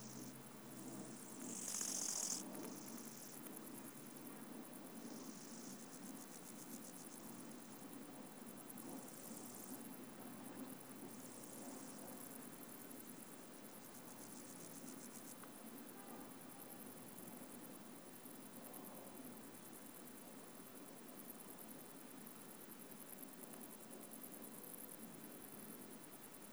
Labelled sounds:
Eisentraut's Bow-winged Grasshopper (Chorthippus eisentrauti)
- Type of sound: calling song